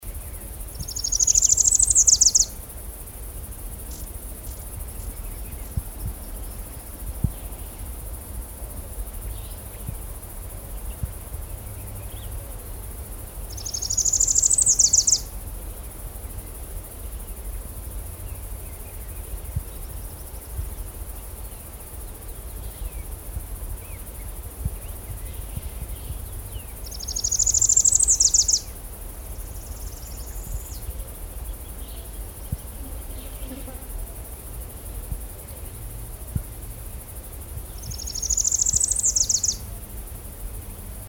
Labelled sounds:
Tropical Parula (Setophaga pitiayumi)
- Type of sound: song
- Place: Santiago del Estero: Destacamento Aybal, PN Copo, Argentina
- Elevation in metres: 160
- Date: 2021-11-12 09:16